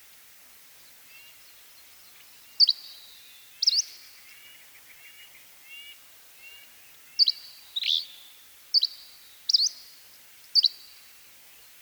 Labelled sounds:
American Dusky Flycatcher (Empidonax oberholseri)
- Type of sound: song